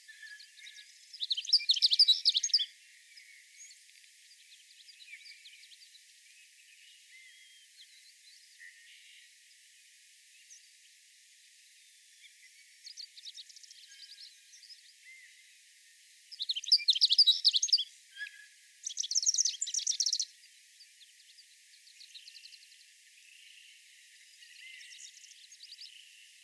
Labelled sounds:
Bell's Sparrow (Artemisiospiza belli)